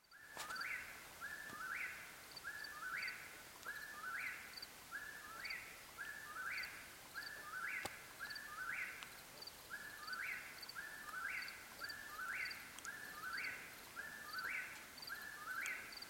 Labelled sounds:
Eastern Whip-poor-will (Antrostomus vociferus)
- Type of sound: song
- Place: Lake of Bays (near Dwight), Muskoka District Municipality, Ontario, Canada
- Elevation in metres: 320
- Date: 2015-06-11 22:00
- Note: Bird singing near pit